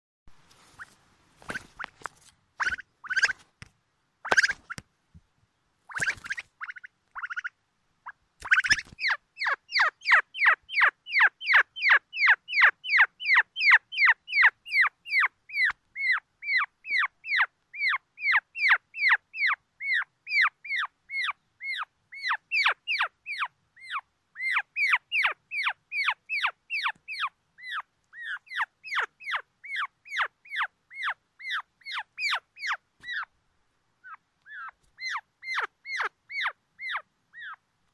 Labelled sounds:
Gorgeted Wood Quail (Odontophorus strophium)
- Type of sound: alarm call
- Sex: male
- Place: Hato, Hato, Santander, Colombia
- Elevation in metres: 1800
- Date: 2019-11-28 17:30
- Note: Este reclamo fue grabado gracias a que un perro asustó una bandada de cuatro individuos. Grabación realizada en la Vereda Hoyo negro en vegetación secundaría